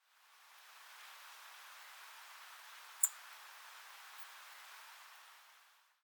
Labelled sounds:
Song Thrush (Turdus philomelos)
- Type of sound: nocturnal flight call
- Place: Genova, Città Metropolitana di Genova, Liguria, Italy
- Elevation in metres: 10
- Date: 2021-10-16 04:11